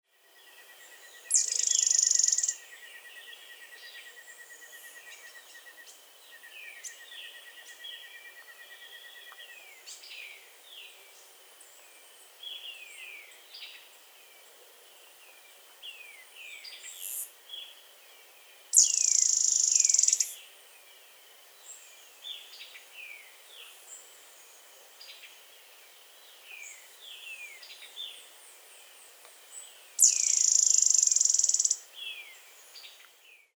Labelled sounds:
Cinnamon Flycatcher (Pyrrhomyias cinnamomeus)
- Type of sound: song
- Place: Reserva Rio Blanco, Aguas de Manizales, Manizales, Colombia
- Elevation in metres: 2200
- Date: 2017-02-03 06:11
- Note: Habitat: garden, secondary forest